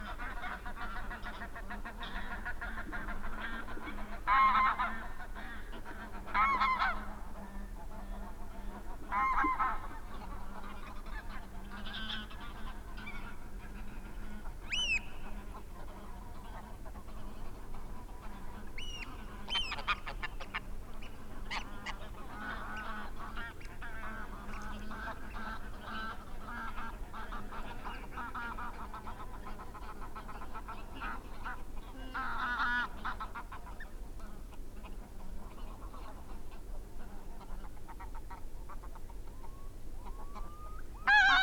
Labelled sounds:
Greylag Goose (Anser anser)
- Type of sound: call
- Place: Dervaig, Argyll and Bute, United Kingdom
- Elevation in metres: 0
- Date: 2013-04-16 06:02